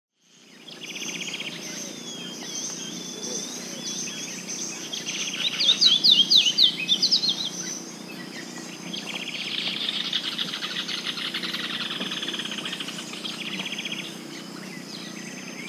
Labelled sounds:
Masked Yellowthroat (Geothlypis aequinoctialis)
- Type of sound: song
- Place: Island near mouth of Rio Madeira, State of Amazonas, Brazil
- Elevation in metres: 10
- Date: 2017-09-21 08:00